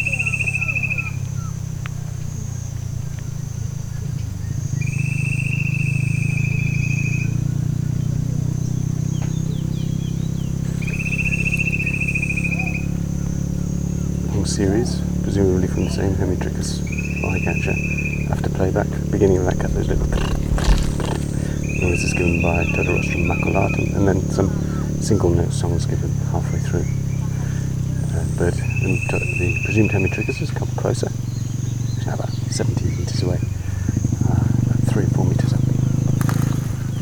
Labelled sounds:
Trilling Gnatwren (Ramphocaenus melanurus)
- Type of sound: song